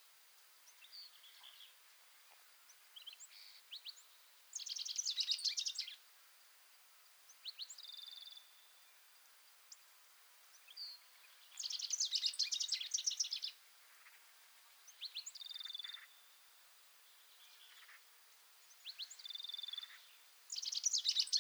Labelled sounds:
Rufous-crowned Sparrow (Aimophila ruficeps)
- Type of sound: song